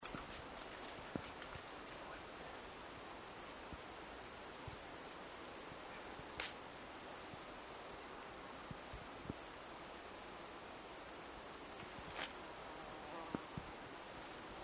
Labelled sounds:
Buff-tailed Coronet (Boissonneaua flavescens)
- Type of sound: song?
- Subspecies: tinochlora
- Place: Tandayapa Valley, Pichincha, Ecuador
- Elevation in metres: 2280
- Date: 2008-10-17 10:07
- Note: Given from perch about 4 meters above the road